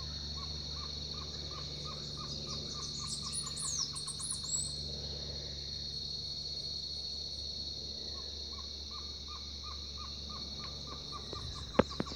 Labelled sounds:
Black-headed Brushfinch (Arremon atricapillus)
- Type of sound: song